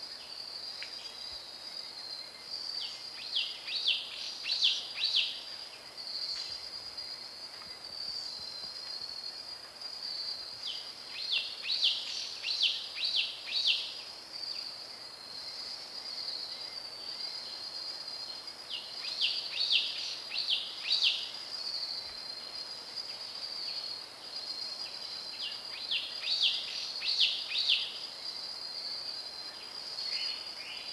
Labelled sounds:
Yellow-green Grosbeak (Caryothraustes canadensis)
- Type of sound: dawn song